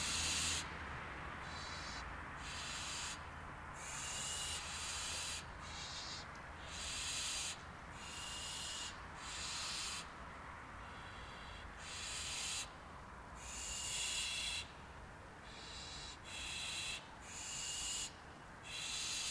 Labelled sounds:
Western Barn Owl (Tyto alba)